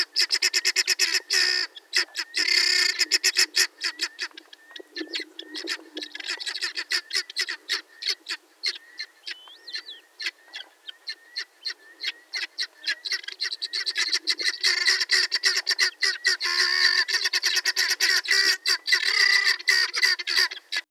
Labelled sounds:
Helmeted Guineafowl (Numida meleagris)
- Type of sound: call
- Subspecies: reichenowi
- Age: adult
- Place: Lake Nakuru National Park, Nakuru County, Kenya
- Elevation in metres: 1800
- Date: 2019-03-15 16:09
- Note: Small flock calling in savannah near lake. Recording extracted from camera video. Noise below 300 kHz removed using Audacity